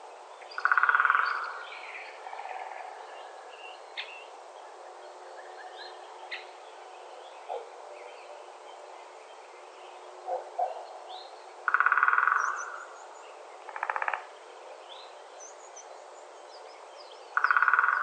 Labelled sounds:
Great Spotted Woodpecker (Dendrocopos major)